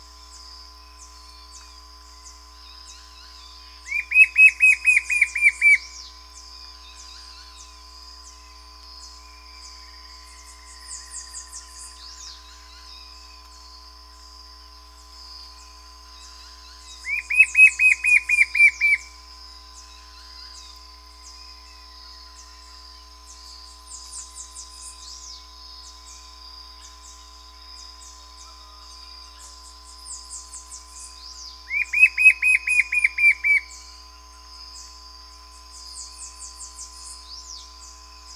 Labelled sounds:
White-shouldered Fire-eye (Pyriglena leucoptera)
- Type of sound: song
- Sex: male
- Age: adult
- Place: Maraú, Bahia, Brazil
- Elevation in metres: 140
- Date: 2022-09-21 06:00